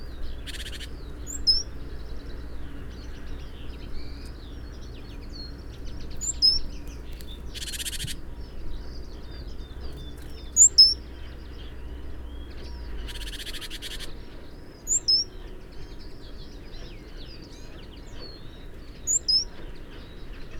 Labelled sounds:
Great Tit (Parus major)
- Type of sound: call